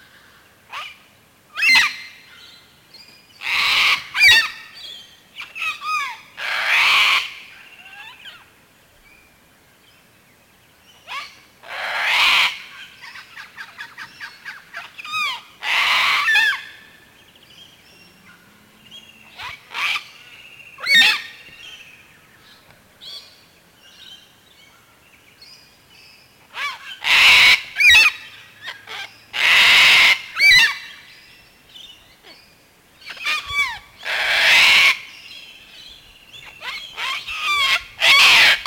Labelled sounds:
Sulphur-crested Cockatoo (Cacatua galerita)